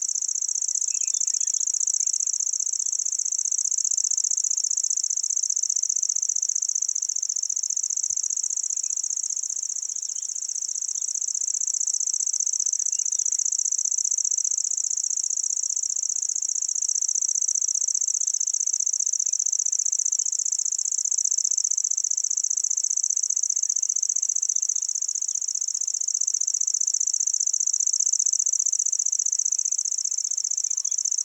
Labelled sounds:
Lanceolated Warbler (Locustella lanceolata)
- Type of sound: song